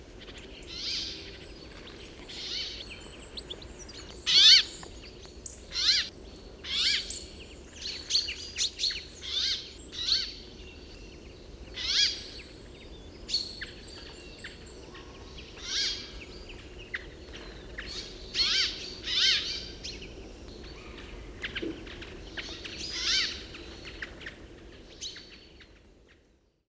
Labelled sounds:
Brambling (Fringilla montifringilla)
- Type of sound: call, flight call
- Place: Saint-Germain-de-Modéon, Côte-d'Or, Bourgogne-Franche-Comté, France
- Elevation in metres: 500
- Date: 2018-10-24 07:58